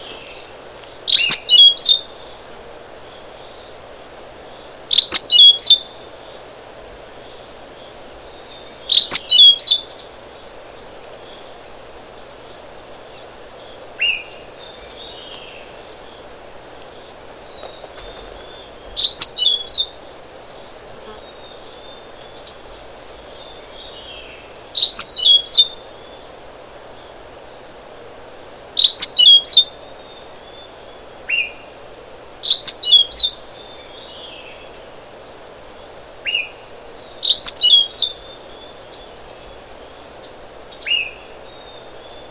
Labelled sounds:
Orange-billed Nightingale-Thrush (Catharus aurantiirostris)
- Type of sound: song
- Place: San Isidro, Los Cusingos, Costa Rica
- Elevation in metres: 700
- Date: 1992-03-26